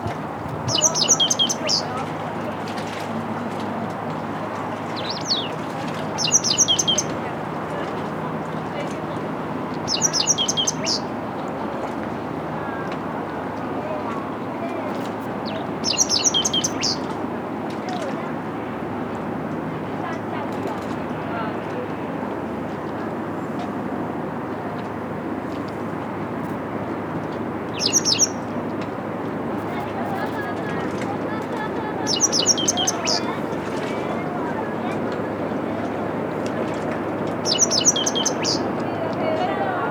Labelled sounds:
Japanese Wagtail (Motacilla grandis)
- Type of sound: song
- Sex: male
- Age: adult
- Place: Nikko, Tochigi, Japan
- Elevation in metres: 1200
- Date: 2023-10-25 07:30